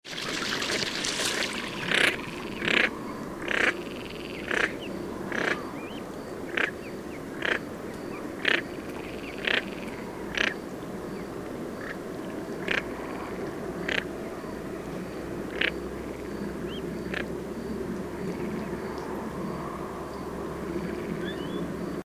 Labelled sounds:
Common Pochard (Aythya ferina)
- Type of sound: alarm call
- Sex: female
- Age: juvenile
- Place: Nadrybie Lake after landslides in the mine called Baltic, Poland
- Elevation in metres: 170
- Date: 2014-06-28 21:30